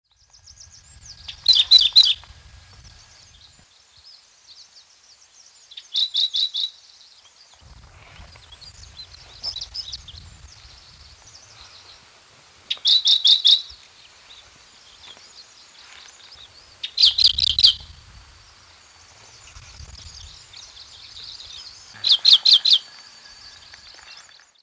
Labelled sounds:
Sulphur-bellied Warbler (Phylloscopus griseolus)
- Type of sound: song
- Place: Almaty, Kazakhstan
- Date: 2006-05-18